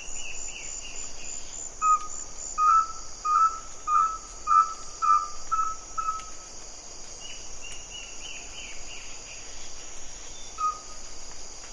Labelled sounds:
Rusty-belted Tapaculo (Liosceles thoracicus)